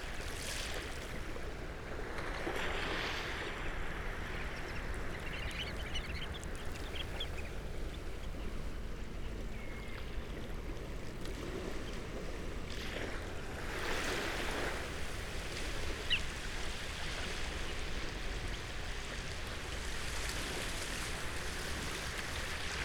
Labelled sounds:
Sanderling (Calidris alba)
- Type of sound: call